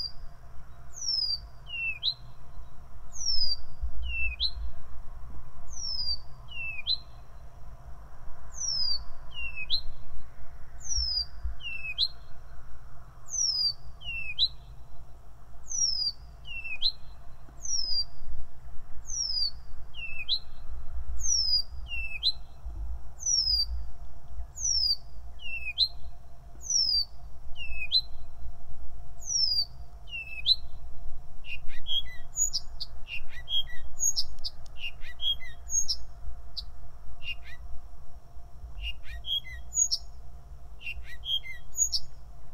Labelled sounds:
Blyth's Reed Warbler (Acrocephalus dumetorum)